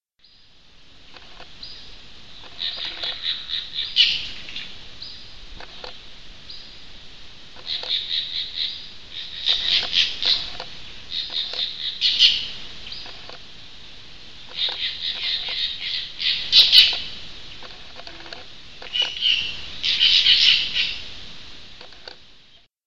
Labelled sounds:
Inca Jay (Cyanocorax yncas)
- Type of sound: song
- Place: DMI Cuchilla del san juan, Apia risaralda, Colombia
- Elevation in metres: 1900
- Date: 2013-07-18 19:00